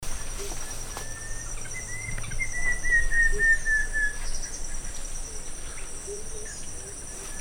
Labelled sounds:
Kemp's Longbill (Macrosphenus kempi)
- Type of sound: song
- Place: Antwikwaa, Ghana
- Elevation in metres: 150
- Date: 2016-11-11 08:00